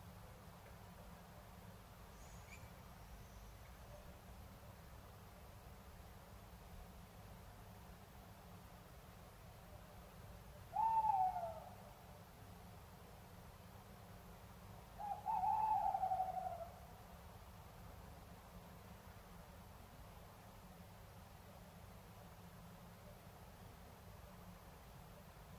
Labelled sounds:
Tawny Owl (Strix aluco)
- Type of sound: song